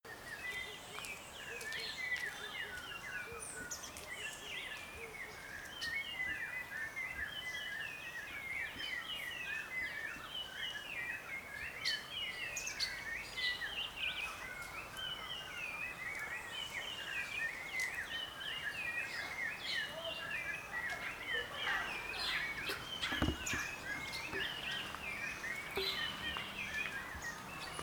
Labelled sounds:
Oriole Warbler (Hypergerus atriceps)
- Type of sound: song
- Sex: male
- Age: adult
- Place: Yaounde, Bastos, near to WWF headquarters, Cameroon
- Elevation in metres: 800
- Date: 2019-02-28 07:00
- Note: Male heard near the trail, singing incredibly complex songs, also C.niveicapilla singing at the same time. I think he was near the ground